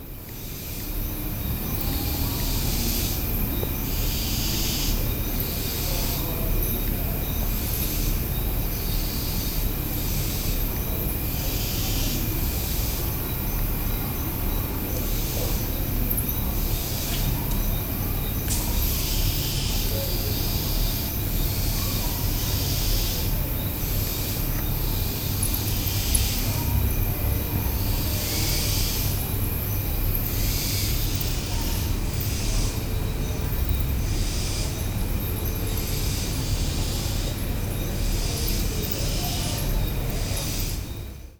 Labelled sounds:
Western Barn Owl (Tyto alba)
- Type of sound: begging call
- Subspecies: affinis
- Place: Botanical Gardens Entebbe, Wakisso District, Uganda
- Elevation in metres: 1100
- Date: 2013-06-10 23:30
- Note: Two or three juveniles begging constantly for food